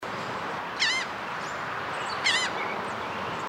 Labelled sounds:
Laughing Gull (Leucophaeus atricilla)
- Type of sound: call
- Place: Jamaica Bay Wildlife Refuge, New York City, United States
- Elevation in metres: 0
- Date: 2014-08-03 08:00
- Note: Habitat: shrubs in salt marshes